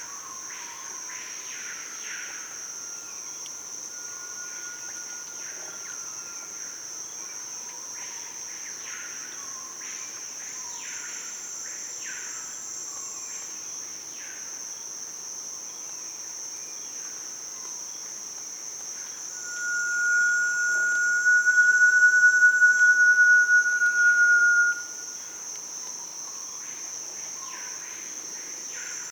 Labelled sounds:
Brazilian Tinamou (Crypturellus strigulosus)
- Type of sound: song